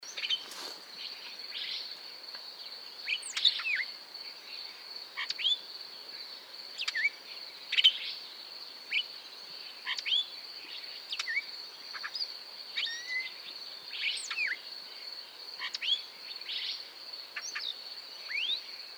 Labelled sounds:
Hooded Oriole (Icterus cucullatus)
- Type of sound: dawn song
- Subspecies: nelsoni
- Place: Portal, Arizona, United States
- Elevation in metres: 1400
- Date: 2013-07-18 04:53
- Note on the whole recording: not seen in near dark so age?, but probably adult male, singing from inside a dense juniper; interval shortened because of Curve-billed Thrasher before 1:15; appropriative, with Gambel's Quail, Summer Tanager calls, American Kestrel at 3:45; second recording of this individual